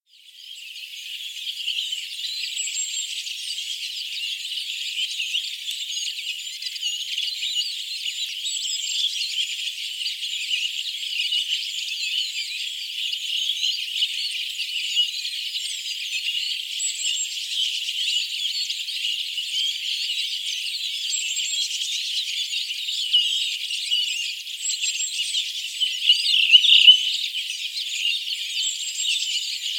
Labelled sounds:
Redwing (Turdus iliacus)
- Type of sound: call, song
- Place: Riesewohld, Dithmarschen, Schleswig-Holstein, Germany
- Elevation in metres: 23
- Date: 2011-03-26